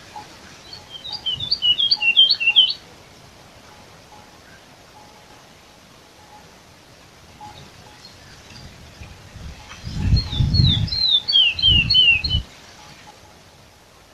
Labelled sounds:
Woodlark (Lullula arborea)
- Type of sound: song